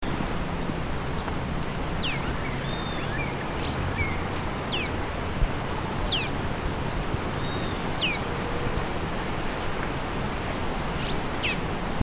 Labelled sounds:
Blue-grey Tanager (Thraupis episcopus)
- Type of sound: song
- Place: Parauapebas, Para, Brazil
- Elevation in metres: 440
- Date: 2011-08-27 11:30